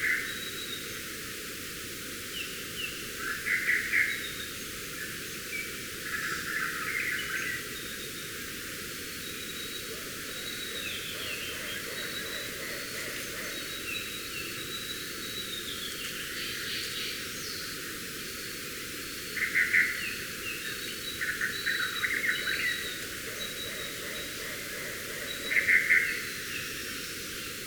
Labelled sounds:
Little Greenbul (Eurillas virens)
- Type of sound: song